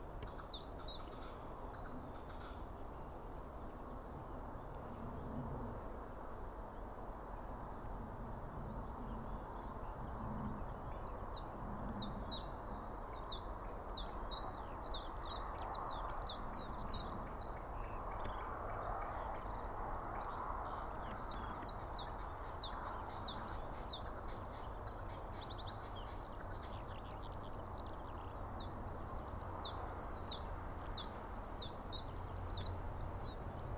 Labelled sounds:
Common Chiffchaff (Phylloscopus collybita)
- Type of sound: song